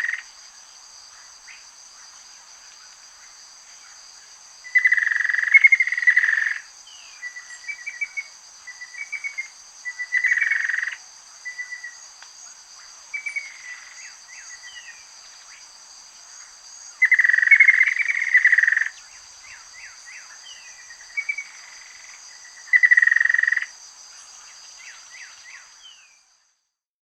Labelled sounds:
Black-and-white Antbird (Myrmochanes hemileucus)
- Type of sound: song